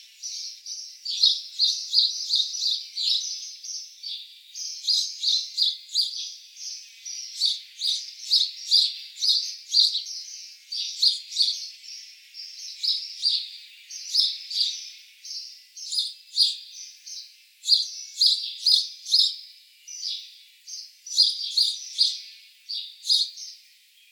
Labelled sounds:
House Sparrow (Passer domesticus)